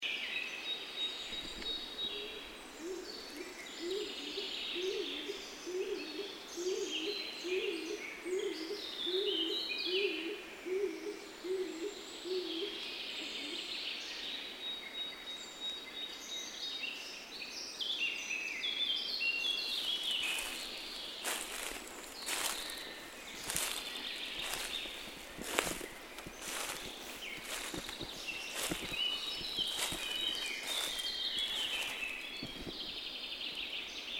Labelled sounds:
Stock Dove (Columba oenas)
- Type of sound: song
- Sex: male
- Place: Iłowo-Osada (near Gmina Iłowo-Osada), Działdowo County, Warmińsko-mazurskie, Poland
- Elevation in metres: 170
- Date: 2013-05-30 08:00
- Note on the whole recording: Habitat: old deciduous forest - beech, oak, linden